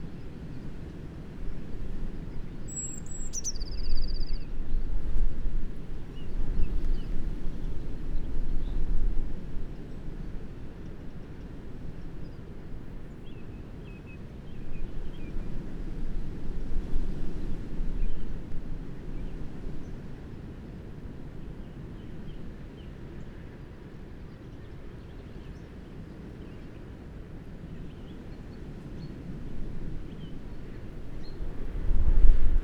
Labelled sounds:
Eurasian Blue Tit (Cyanistes caeruleus)
- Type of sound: call, song
- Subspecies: obscurus
- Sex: male
- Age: adult
- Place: Ryedale District (near Helperthorpe), North Yorkshire, England, United Kingdom
- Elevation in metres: 80
- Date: 2020-03-10 05:52
- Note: Blue tit song ... parabolic dpa 4060s to MixPre3 ... not filtered ... background noise